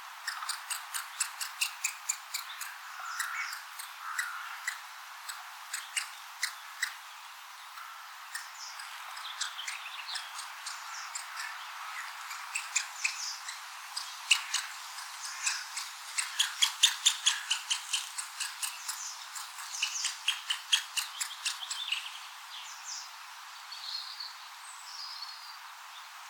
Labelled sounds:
Reeves's Pheasant (Syrmaticus reevesii)
- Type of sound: song